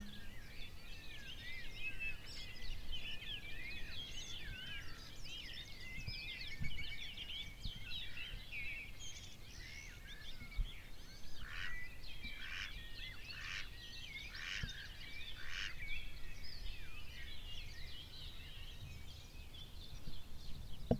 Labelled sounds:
Common Blackbird (Turdus merula)
- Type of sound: song
- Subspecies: azorensis
- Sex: male
- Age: adult
- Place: Paul da Pedreira do Cabo Da Praia, Praia da Vitória, Azores, Portugal
- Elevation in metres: 0
- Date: 2023-06-19 16:33